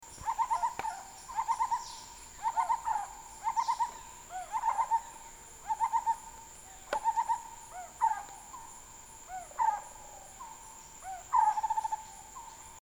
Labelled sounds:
Lineated Barbet (Psilopogon lineatus)
- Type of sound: call
- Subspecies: hodgsoni
- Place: Sangkrous Preychheu Community Forest, Cambodia
- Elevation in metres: 60
- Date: 2010-11-12 11:05